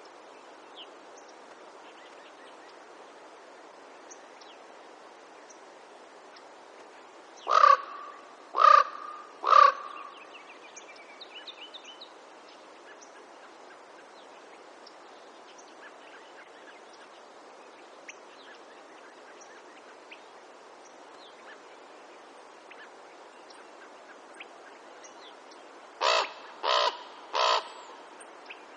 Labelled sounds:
Northern Raven (Corvus corax)
- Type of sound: call